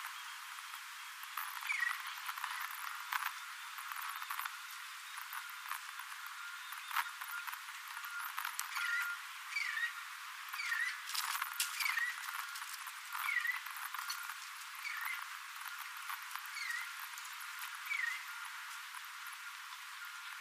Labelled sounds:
Royal Tern (Thalasseus maximus)
- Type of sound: call
- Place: Pitt Street Causeway, United States
- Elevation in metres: 0
- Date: 2015-08-07 08:30